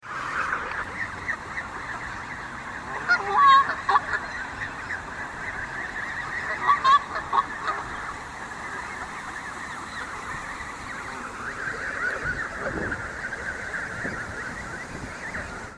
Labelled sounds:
Canada Goose (Branta canadensis)
- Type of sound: call
- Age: adult, juvenile
- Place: Genneper Parken, Eindhoven, Noord-Brabant, Netherlands
- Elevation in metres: 20
- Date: 2020-07-10 15:20